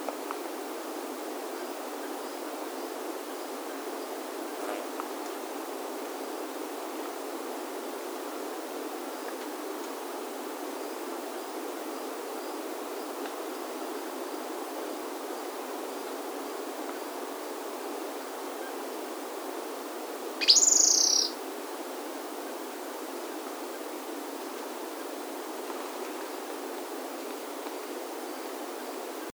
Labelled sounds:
Yellow-bellied Chat-Tyrant (Silvicultrix diadema)
- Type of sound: call